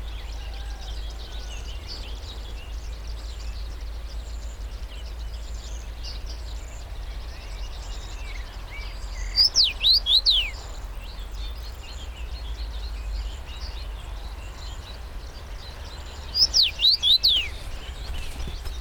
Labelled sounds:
Common Rosefinch (Carpodacus erythrinus)
- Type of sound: song